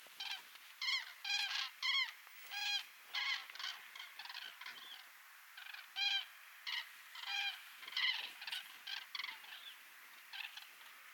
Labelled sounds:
Common Crane (Grus grus)
- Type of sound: call
- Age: adult
- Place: Giffaumont-Champaubert, Marne, Grand Est, France
- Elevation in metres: 140
- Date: 2021-03-14 10:00